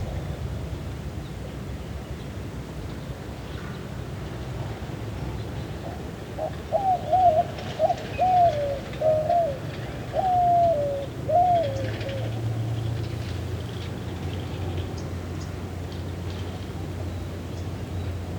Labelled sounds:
White-winged Dove (Zenaida asiatica)
- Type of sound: song